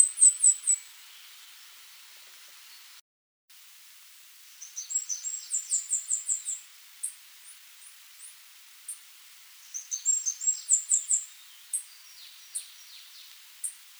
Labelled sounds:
Sao Francisco Sparrow (Arremon franciscanus)
- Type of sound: song